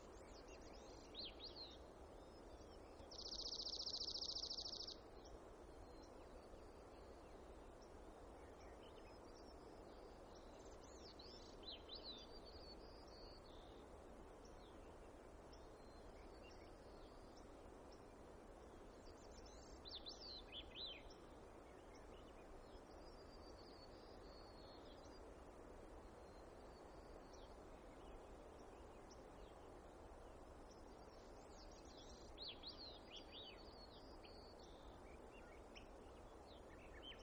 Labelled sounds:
Dark-eyed Junco (Junco hyemalis)
- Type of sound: song